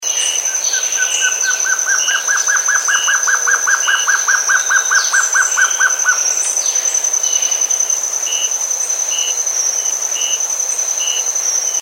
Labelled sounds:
Gartered Trogon (Trogon caligatus)
- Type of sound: song
- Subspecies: concinnus
- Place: Rio Palenque, Patricia Pilar, Pichincha, Ecuador
- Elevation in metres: 250
- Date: 2001-07-13 08:00